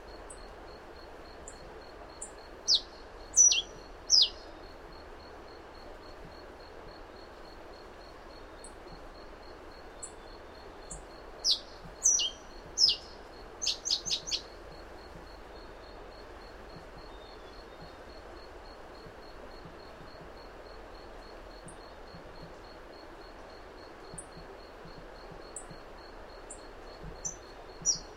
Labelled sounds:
Rusty-crowned Ground Sparrow (Melozone kieneri)